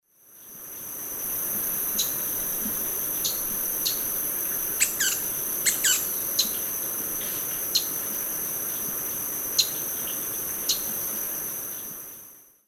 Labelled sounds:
Slaty-capped Flycatcher (Leptopogon superciliaris)
- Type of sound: call
- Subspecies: superciliaris
- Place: Napo: km 11.6 Narupa-Loreto road, Ecuador
- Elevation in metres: 1135